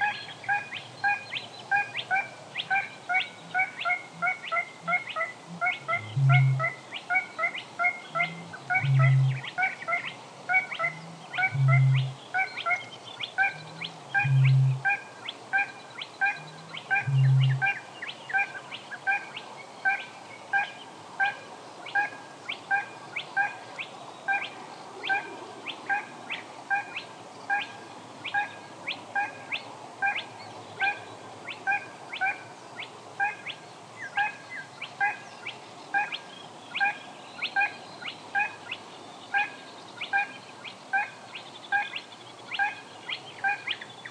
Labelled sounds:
Little Crake (Zapornia parva)
- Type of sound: song